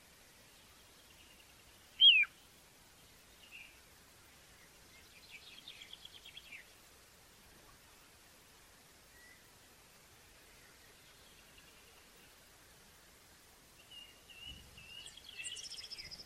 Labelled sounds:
Little Ringed Plover (Charadrius dubius)